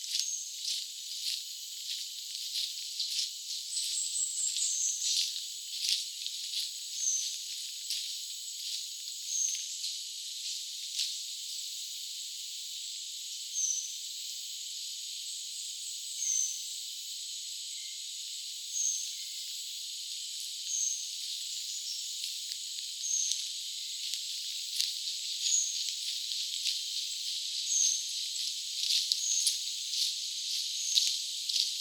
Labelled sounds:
Blue-eared Kingfisher (Alcedo meninting)